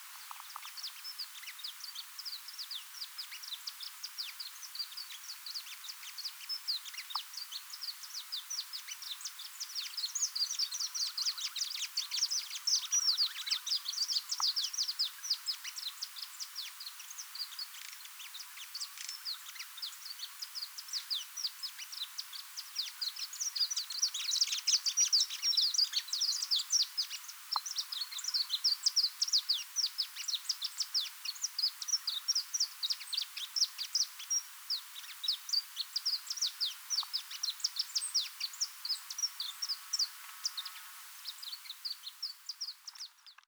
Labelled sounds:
Moustached Flowerpiercer (Diglossa mystacalis)
- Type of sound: song
- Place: Cresta San Lorenzo, Amazonas, Peru
- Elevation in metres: 3100
- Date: 2023-03-07 10:30